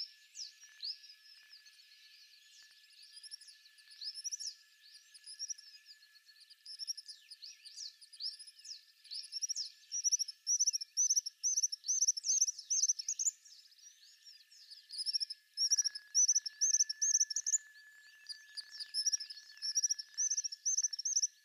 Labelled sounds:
Tropical Kingbird (Tyrannus melancholicus)
- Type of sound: dawn song